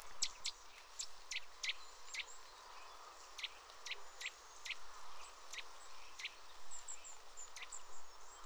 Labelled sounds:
Eurasian Nuthatch (Sitta europaea)
- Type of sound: call
- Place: Swing Golf, Rougé, Loire-Atlantique, Pays de la Loire, France
- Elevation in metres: 60
- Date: 2023-12-28 16:58